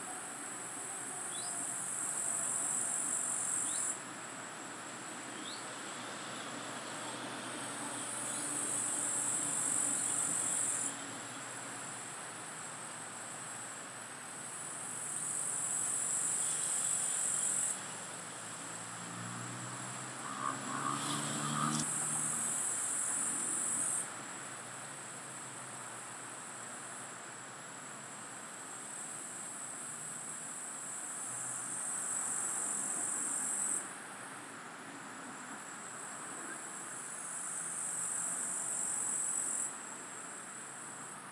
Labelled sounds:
Common Chiffchaff (Phylloscopus collybita)
- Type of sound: call